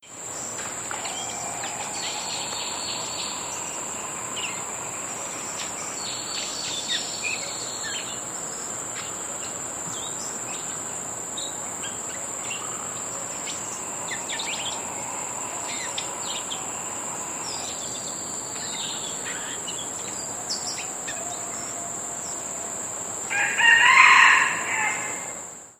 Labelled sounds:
Asian Brown Flycatcher (Muscicapa dauurica)
- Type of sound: song
- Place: Central Catchment Nature Reserve, Singapore
- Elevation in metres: 60
- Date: 2019-03-23 13:00